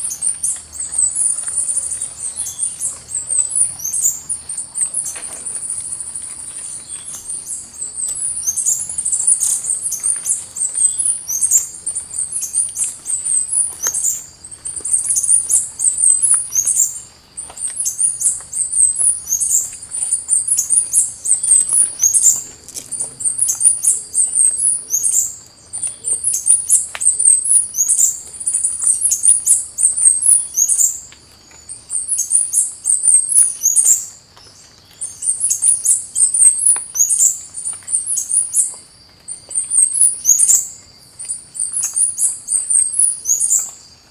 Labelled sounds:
Costa Rican Brushfinch (Arremon costaricensis)